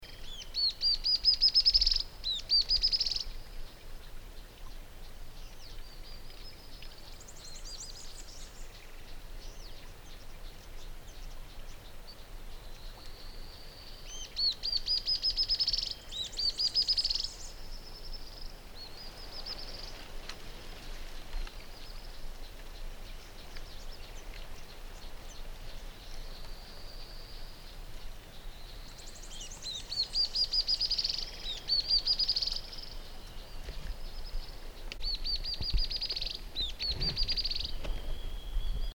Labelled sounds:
Itatiaia Spinetail (Asthenes moreirae)
- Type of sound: song
- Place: Parque Natural do Caraça, MG, Brazil
- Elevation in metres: 1910
- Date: 2010-10-03 16:30
- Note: Spontaneous song. Campos rupestres in Pico do Sol